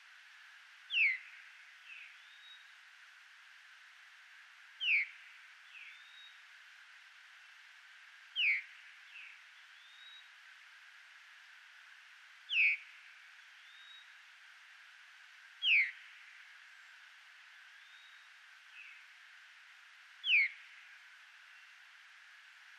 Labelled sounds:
Veery (Catharus fuscescens)
- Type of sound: call